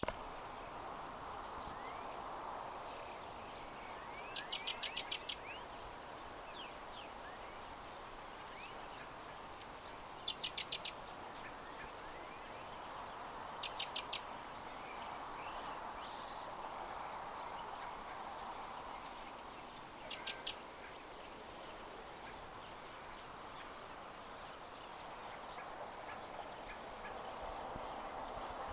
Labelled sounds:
Sardinian Warbler (Curruca melanocephala)
- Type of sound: call
- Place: Ronda (Los Pinos), Málaga, Andalucía, Spain
- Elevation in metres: 750
- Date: 2020-01-31 10:00